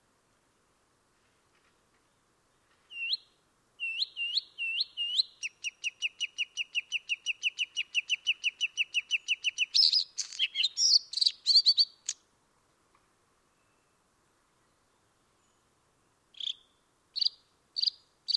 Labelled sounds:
Bluethroat (Luscinia svecica)
- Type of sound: song